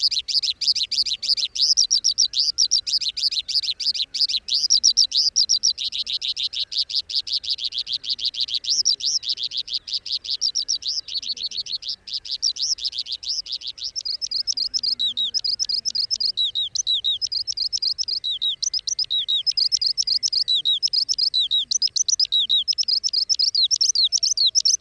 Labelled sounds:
Oriental Skylark (Alauda gulgula)
- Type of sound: song